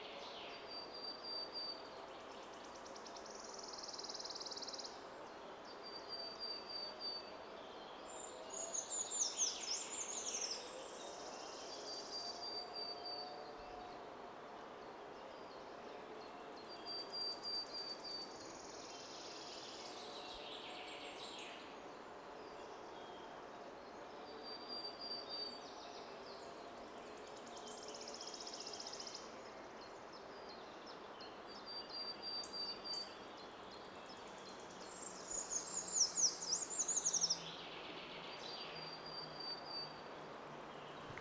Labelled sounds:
Eurasian Treecreeper (Certhia familiaris)
- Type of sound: song